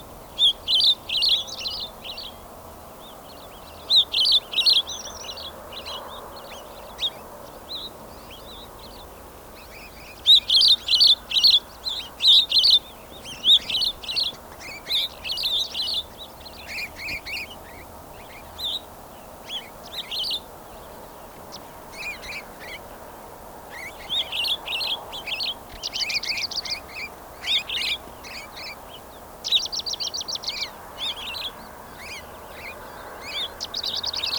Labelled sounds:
Streaked Rosefinch (Carpodacus rubicilloides)
- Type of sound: call